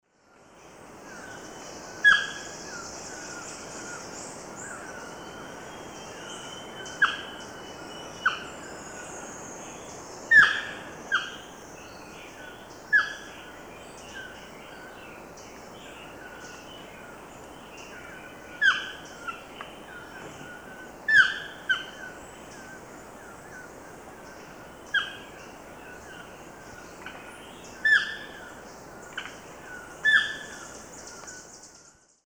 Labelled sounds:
Yellow-throated Toucan (Ramphastos ambiguus)
- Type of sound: song
- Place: Napo: Volcán Sumaco, Ecuador
- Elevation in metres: 1700